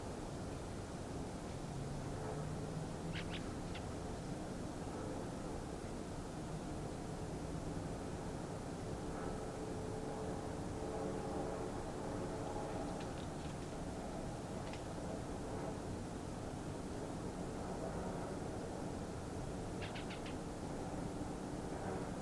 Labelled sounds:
Ring Ouzel (Turdus torquatus)
- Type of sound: nocturnal flight call
- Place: Mouroux, Seine-et-Marne, Île-de-France, France
- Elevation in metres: 140
- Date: 2021-10-17 04:00